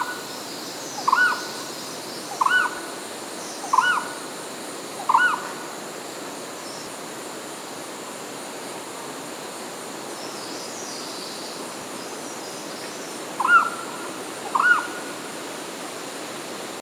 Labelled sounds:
Necklaced Barbet (Psilopogon auricularis)
- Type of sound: song